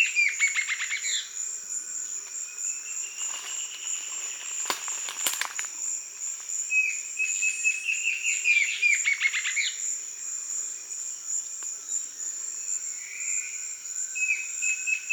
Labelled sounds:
Spix's Warbling Antbird (Hypocnemis striata)
- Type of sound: song